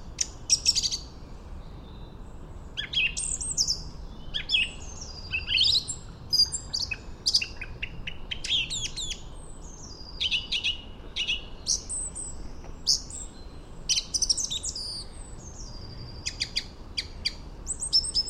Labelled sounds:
Song Thrush (Turdus philomelos)
- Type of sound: song